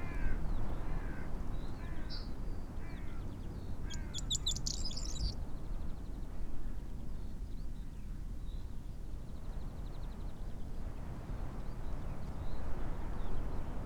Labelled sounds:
Corn Bunting (Emberiza calandra)